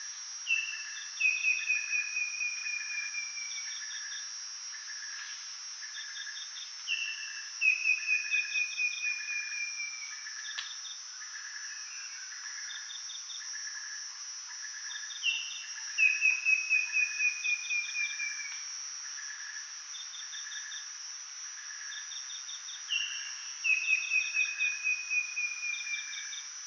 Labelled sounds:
Blue-breasted Kingfisher (Halcyon malimbica)
- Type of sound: song
- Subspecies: malimbica
- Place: Ngogo Research Camp, Kibale National Park, Kabarole, Western Region, Uganda
- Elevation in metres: 1400
- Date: 2013-03-03 08:00